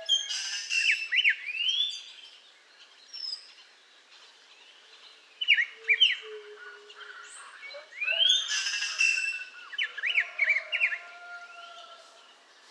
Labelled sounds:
Yellow Grosbeak (Pheucticus chrysopeplus)
- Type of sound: song